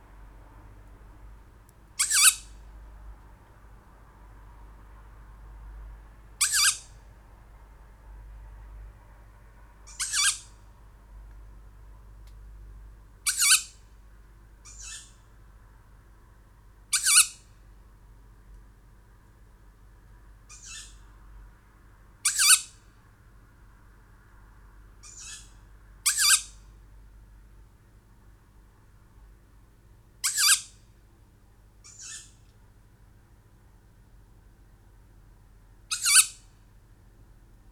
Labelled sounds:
Tawny Owl (Strix aluco)
- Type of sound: begging call